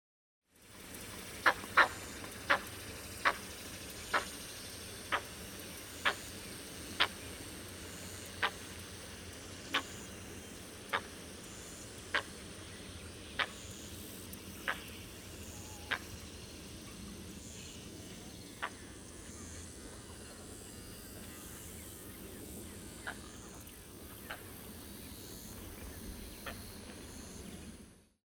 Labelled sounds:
Limpkin (Aramus guarauna)
- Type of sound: flight call
- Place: Viera Wetlands, Florida, United States
- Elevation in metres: 10
- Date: 2013-06-27 08:07